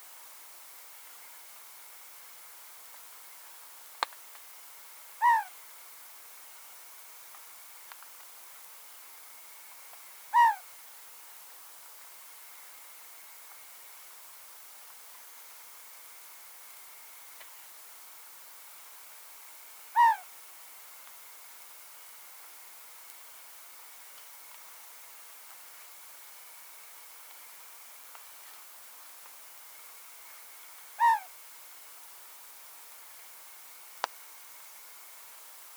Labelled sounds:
Long-whiskered Owlet (Xenoglaux loweryi)
- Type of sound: song